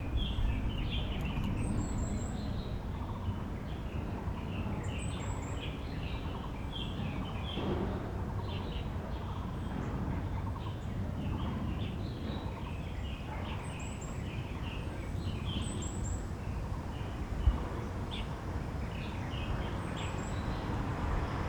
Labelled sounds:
Chestnut-bellied Tit (Sittiparus castaneoventris)
- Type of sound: call
- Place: Shihmen Reservoir, Taoyuan City, Taiwan
- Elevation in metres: 150
- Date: 2018-02-23 11:34